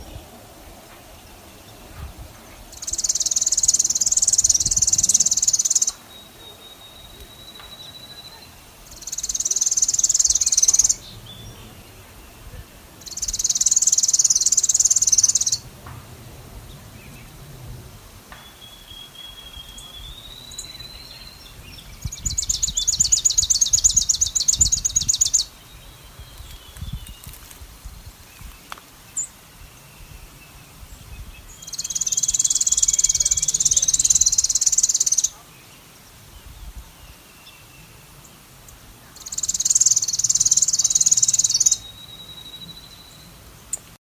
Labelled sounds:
Chipping Sparrow (Spizella passerina)
- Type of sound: song